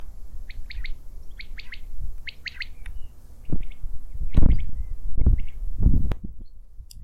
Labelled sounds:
Common Quail (Coturnix coturnix)
- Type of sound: song
- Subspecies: coturnix
- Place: Los Rodeos (La Laguna), Tenerife, Canary Islands, Spain
- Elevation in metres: 650
- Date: 2020-05-29 18:00